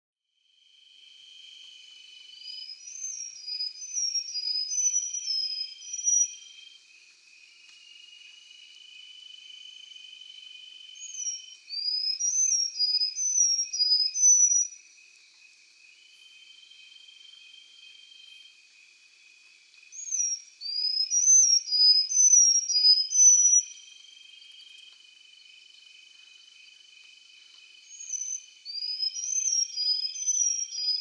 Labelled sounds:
Rufous-browed Flycatcher (Anthipes solitaris)
- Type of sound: song
- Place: Telecom loop. Fraser's Hill (Bukit Fraser), Pahang, Malaysia
- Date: 2014-05-25 06:15